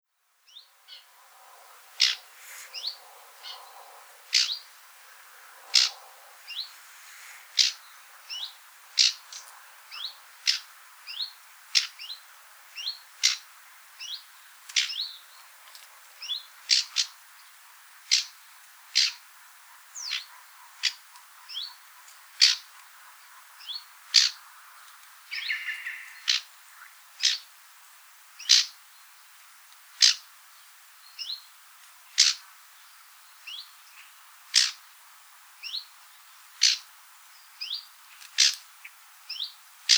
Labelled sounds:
Eurasian Reed Warbler (Acrocephalus scirpaceus)
- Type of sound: alarm call
- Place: Naturpark Stromberg-Heuchelberg, Baden-Württemberg, Germany
- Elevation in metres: 220
- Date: 2014-09-20
- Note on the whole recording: Hidden in willow thicket. On the move, probably foraging. Late morning